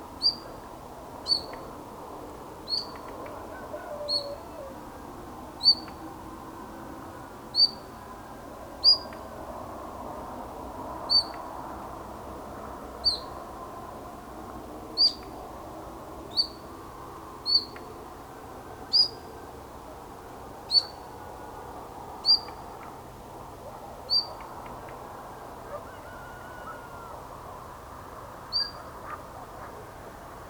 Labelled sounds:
Common Chiffchaff (Phylloscopus collybita)
- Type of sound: call